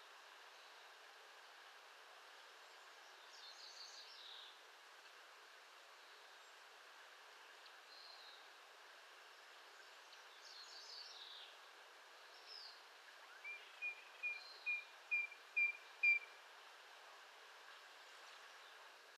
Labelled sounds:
Eared Quetzal (Euptilotis neoxenus)